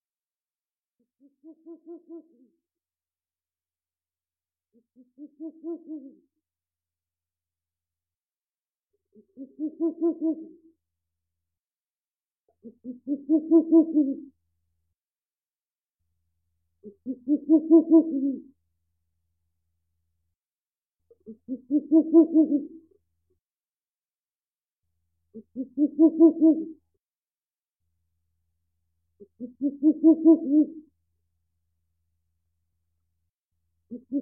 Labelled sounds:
Ural Owl (Strix uralensis)
- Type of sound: call
- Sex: male
- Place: Gmina Drwinia (near Drwinia), Bochnia County, Lesser Poland Voivodeship, Poland
- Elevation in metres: 190
- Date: 2013-03-31 20:30